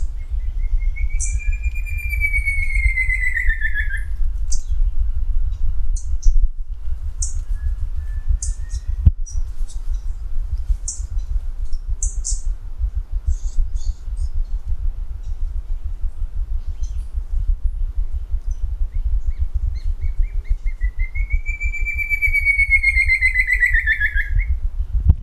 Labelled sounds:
Ivory-billed Woodcreeper (Xiphorhynchus flavigaster)
- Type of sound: song
- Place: San Rafael del Norte, Nicaragua
- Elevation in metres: 1300
- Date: 2018-03-18 16:00
- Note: Pine oak forest